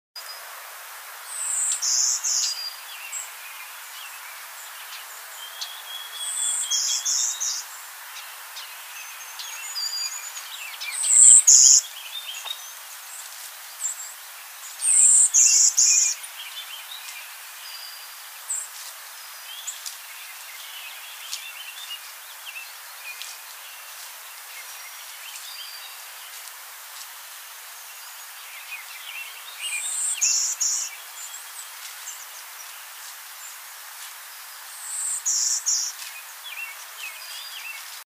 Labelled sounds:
Golden-winged Warbler (Vermivora chrysoptera)
- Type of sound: song
- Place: Elsen's Hill, DuPage County, Illinois, United States
- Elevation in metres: 240
- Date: 2016-04-26 06:41